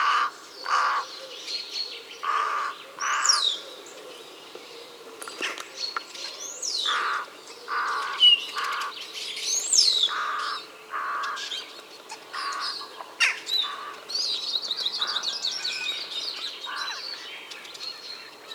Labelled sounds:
Rook (Corvus frugilegus)
- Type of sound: flight call